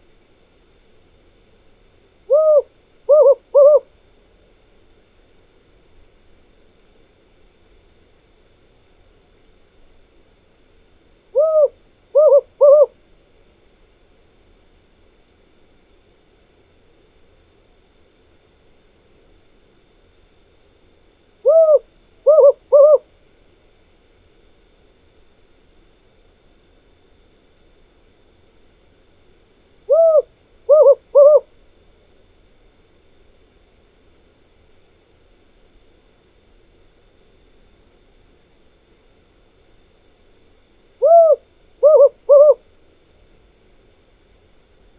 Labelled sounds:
Desert Owl (Strix hadorami)
- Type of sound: song